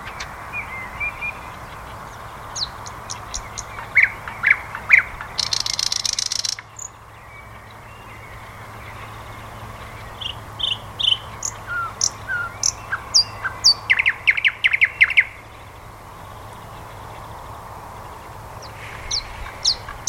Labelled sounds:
Thrush Nightingale (Luscinia luscinia)
- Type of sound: song